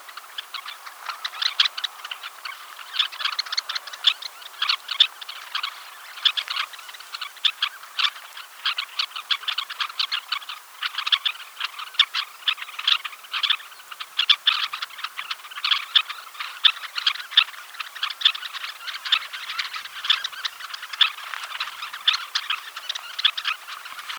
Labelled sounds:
Red-necked Phalarope (Phalaropus lobatus)
- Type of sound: call